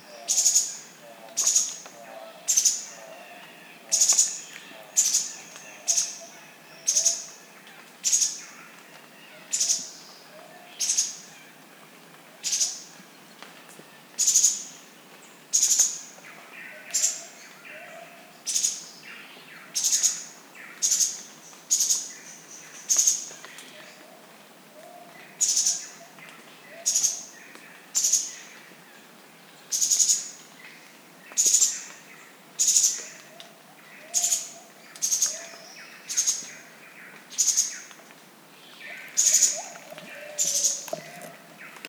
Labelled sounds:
Sharp-tailed Streamcreeper (Lochmias nematura)
- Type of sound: call